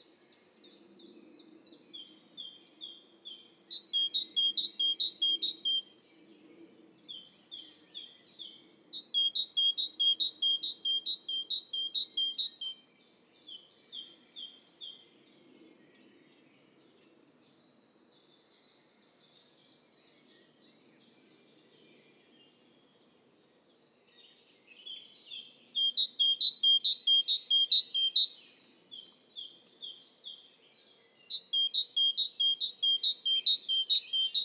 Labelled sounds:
Great Tit (Parus major)
- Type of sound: song